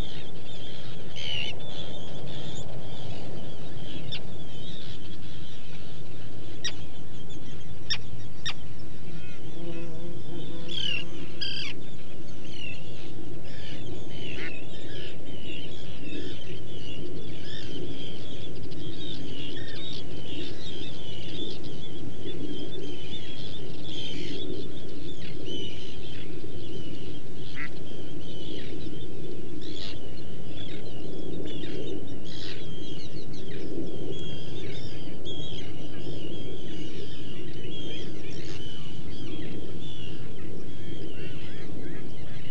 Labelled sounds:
Arctic Tern (Sterna paradisaea)
- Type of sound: flight call